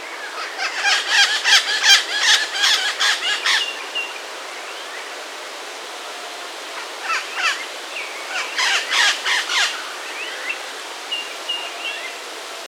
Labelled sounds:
Cuban Amazon (Amazona leucocephala)
- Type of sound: song